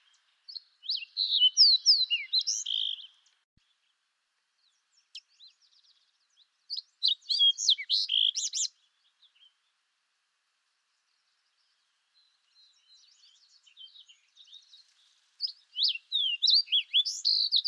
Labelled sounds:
Slate-colored Fox Sparrow (Passerella schistacea)
- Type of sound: song